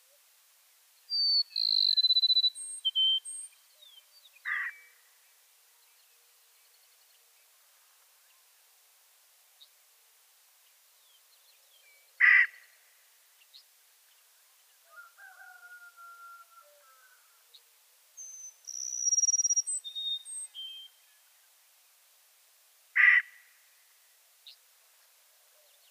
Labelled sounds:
Cassin's Sparrow (Peucaea cassinii)
- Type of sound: song